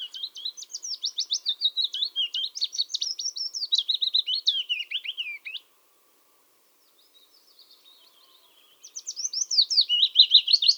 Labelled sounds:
Willow Warbler (Phylloscopus trochilus)
- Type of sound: song